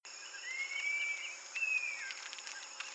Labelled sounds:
Rufous Mourner (Rhytipterna holerythra)
- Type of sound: song
- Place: Pipeline Road, Panama
- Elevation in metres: 70
- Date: 2014-01-19 07:00